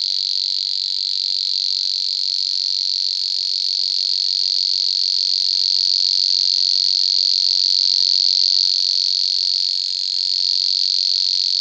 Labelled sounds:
Savi's Warbler (Locustella luscinioides)